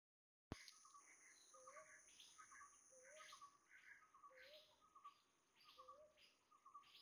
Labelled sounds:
Brown Hawk-Owl (Ninox scutulata)
- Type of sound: song
- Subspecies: burmanica
- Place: Hin Tang (near Hin Tung), Mueang Nakhon Nayok District, Nakhon Nayok, Thailand
- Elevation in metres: 750
- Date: 2024-02-21 11:12
- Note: Recording not modified. In primary rainforest along trail 5 close to noon; the bird was calling on and off for several minutes